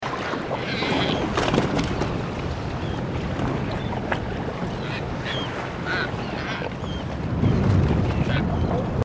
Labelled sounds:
Brown Booby (Sula leucogaster)
- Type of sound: flight call
- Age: adult
- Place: Penha, Santa Catarina, Brazil
- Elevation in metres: -10
- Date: 2021-08-29 09:30